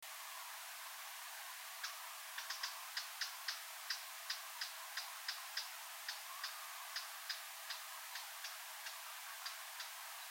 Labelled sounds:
Eurasian Blackcap (Sylvia atricapilla)
- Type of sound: alarm call
- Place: Bobingen / Schwettinger -in Bayern, Germany
- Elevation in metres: 516
- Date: 2018-09-06